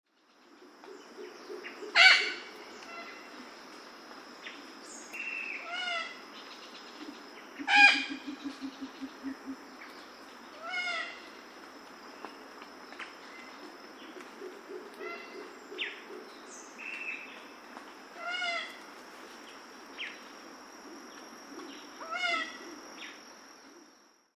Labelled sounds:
Crimson Shining Parrot (Prosopeia splendens)
- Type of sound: call
- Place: Vunisea - Namara Road, Kadavu, Fiji
- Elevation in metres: 100
- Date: 2012-06-28 16:37
- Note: Same bird as XC 109254. Calls from a bird perched in light rain in top strata in secondary forest. Recording equipment: Telinga Pro 7 Stereo Dat Mic, Sound Devices 702